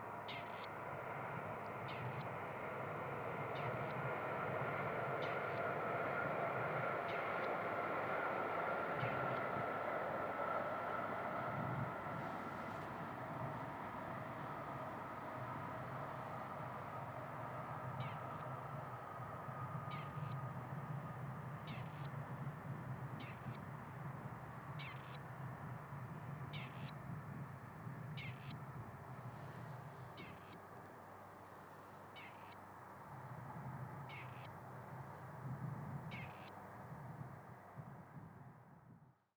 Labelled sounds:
Grey Partridge (Perdix perdix)
- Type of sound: song